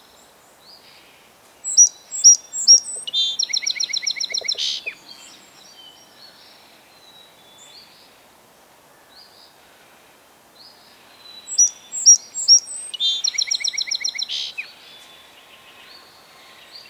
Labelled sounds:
Song Sparrow (Melospiza melodia)
- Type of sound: song